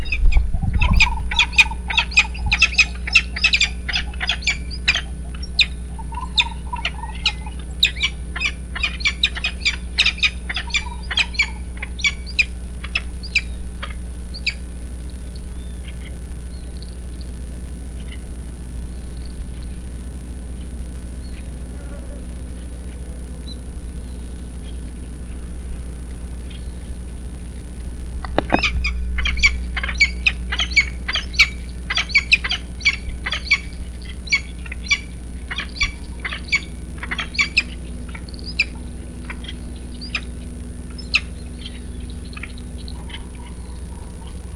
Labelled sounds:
Peregrine Falcon (Falco peregrinus)
- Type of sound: song
- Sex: female, male
- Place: Nhamundá, Amazonas, Brazil
- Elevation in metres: 0
- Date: 2017-03-04 07:30